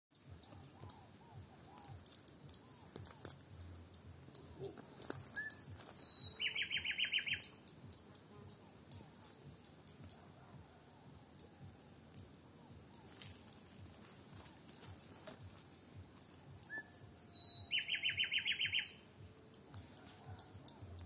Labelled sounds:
Banded Wren (Thryophilus pleurostictus)
- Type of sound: song
- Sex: male
- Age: adult
- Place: Canton San Lucas, Cuisnahuat, Sonsonate, El Salvador
- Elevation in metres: 50
- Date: 2022-09-05 09:30